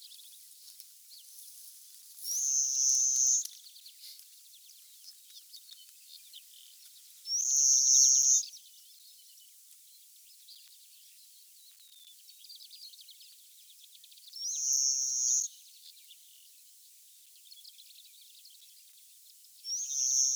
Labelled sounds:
Pale Rockfinch (Carpospiza brachydactyla)
- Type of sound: song
- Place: Birecik, Şanlıurfa, Turkey
- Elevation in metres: 650
- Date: 2023-05-10 06:30